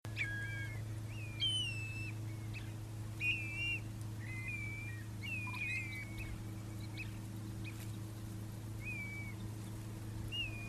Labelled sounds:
Grey Plover (Pluvialis squatarola)
- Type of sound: call
- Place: PN Ria Formosa--salinas do Ramalhete (near Faro), Faro, Faro, Portugal
- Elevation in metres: 0
- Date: 2018-08-27 18:49